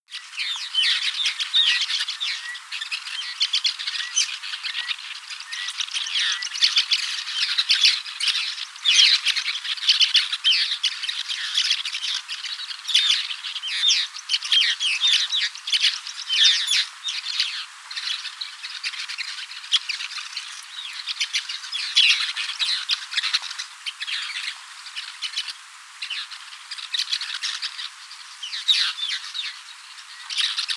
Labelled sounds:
South African Cliff Swallow (Petrochelidon spilodera)
- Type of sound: flight call
- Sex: female, male
- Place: Korannaspruit, Bloemfontein, Free State, South Africa
- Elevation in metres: 1300
- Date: 2018-01-28 07:00
- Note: Flock of +/- 200 flying in and out of roosting site under bridge. Recording taken from bridge height, roughly eye-level with birds in flight